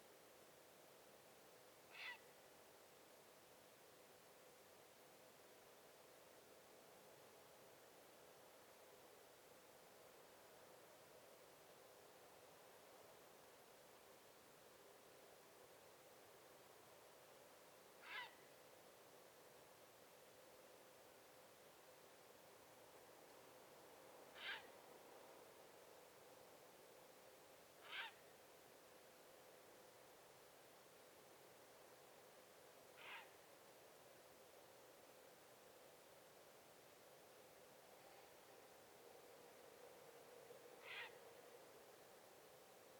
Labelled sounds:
Grey Heron (Ardea cinerea)
- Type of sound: nocturnal flight call
- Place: Panazol, Haute-Vienne, Nouvelle-Aquitaine, France
- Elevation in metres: 300
- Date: 2020-04-22 22:21